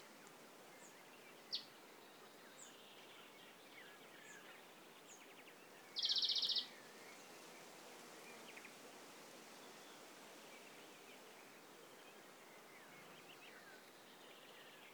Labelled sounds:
Eastern Bonelli's Warbler (Phylloscopus orientalis)
- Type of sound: call, song
- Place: Emine Hills, Nesebar, Bulgaria
- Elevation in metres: 110
- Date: 2022-05-12 11:40